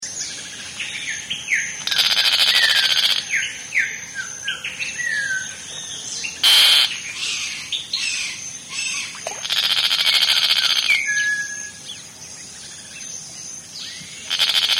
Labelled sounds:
White-bellied Spinetail (Mazaria propinqua)
- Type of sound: song
- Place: Ilha Marchantaria, south of Manaus, Brazil
- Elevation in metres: 20
- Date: 2008-10-08 08:10
- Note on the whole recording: Downstream end of island. Flooded cecropias and thick bushes, covered in vines. Pair hidden in undergrowth, after playback